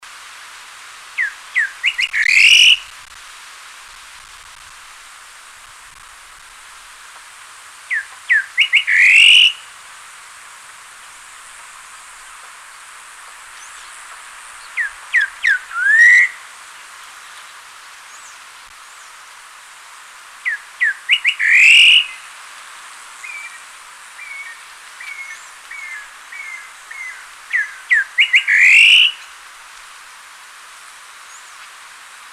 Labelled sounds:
Blue-grey Saltator (Saltator coerulescens)
- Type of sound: song
- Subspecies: azarae
- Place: Cotacajes, Ayopaya, Cochabamba Department, Bolivia
- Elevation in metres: 2000
- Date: 2000-02-23 10:40